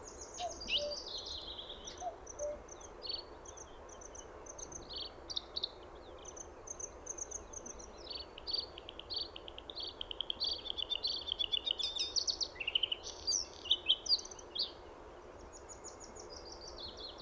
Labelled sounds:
Bluethroat (Luscinia svecica)
- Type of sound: song